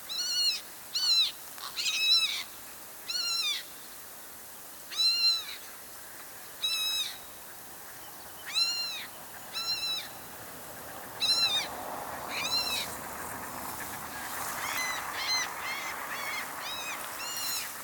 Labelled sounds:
Common Gull (Larus canus)
- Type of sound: alarm call, flight call
- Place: Estuário do Âncora, Caminha, Viana do Castelo, Portugal
- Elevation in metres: 0
- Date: 2022-01-16 10:51